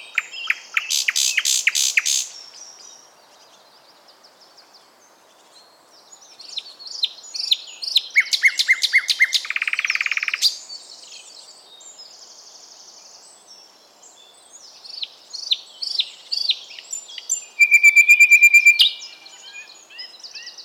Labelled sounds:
Thrush Nightingale (Luscinia luscinia)
- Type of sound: song